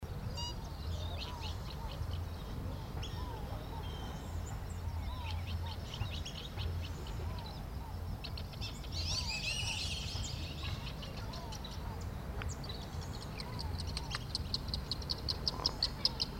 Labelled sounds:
Northern Jacana (Jacana spinosa)
- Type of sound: song
- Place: Playa Punta Raton, Choluteca, Honduras
- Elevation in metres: 10
- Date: 2015-11-22 12:30